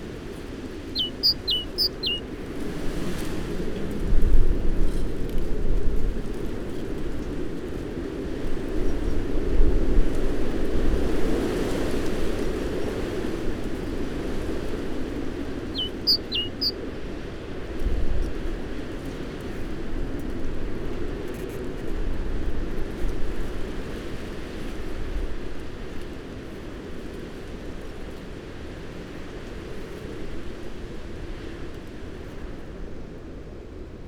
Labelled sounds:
Great Tit (Parus major)
- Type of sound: call